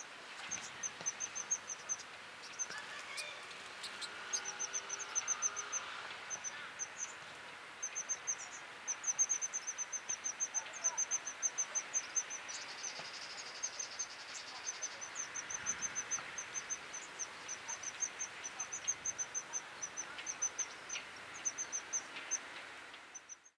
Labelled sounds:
European Serin (Serinus serinus)
- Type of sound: call
- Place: Marseille, Bouches-du-Rhône, Provence-Alpes-Côte d'Azur, France
- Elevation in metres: 110
- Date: 2015-04-26 10:00
- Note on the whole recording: Calls of a bird feeding on Asteraceae seeds. Some congeneres around too. High-pass filtered (2500Hz, 6dB)